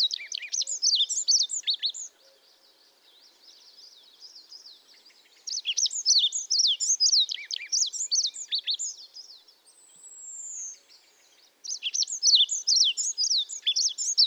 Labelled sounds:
Olive-backed Pipit (Anthus hodgsoni)
- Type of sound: song